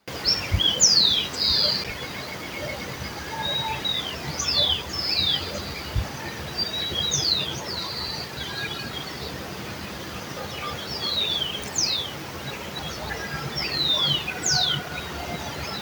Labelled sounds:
Rufous-collared Sparrow (Zonotrichia capensis)
- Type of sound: song
- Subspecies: costaricensis
- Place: Vereda La Selva, Popayán, Cauca, Colombia
- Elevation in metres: 1860
- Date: 2020-05-09 05:30
- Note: La grabación fue editada, se acotaron los intervalos entre vocalizaciones